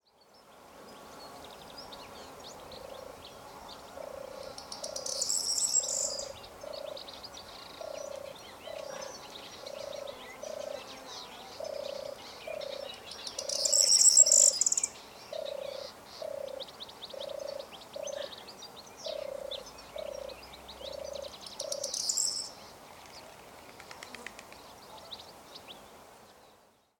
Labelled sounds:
European Turtle Dove (Streptopelia turtur)
- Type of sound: song, wing-clapping
- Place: Fuente de Piedra, Málaga, Andalusia, Spain
- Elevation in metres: 420
- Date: 2022-04-24 12:00